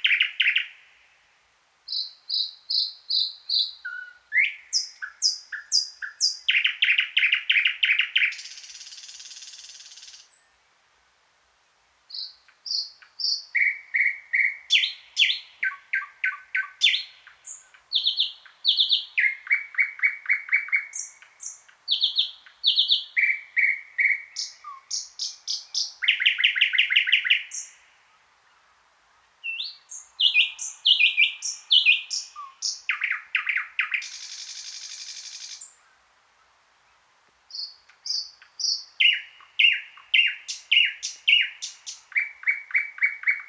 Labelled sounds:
Thrush Nightingale (Luscinia luscinia)
- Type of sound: song